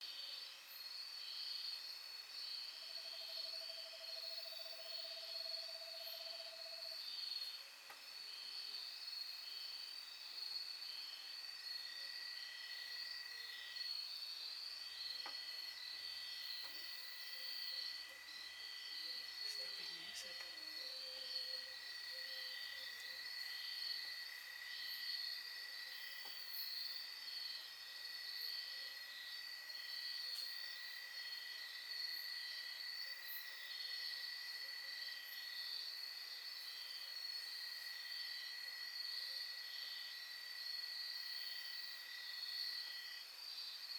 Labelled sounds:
Middle American Screech Owl (Megascops guatemalae)
- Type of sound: song
- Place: Sima de las Cotorras, Ocozocoautla de Espinosa, Chiapas, Mexico
- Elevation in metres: 850
- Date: 2017-10-28 22:00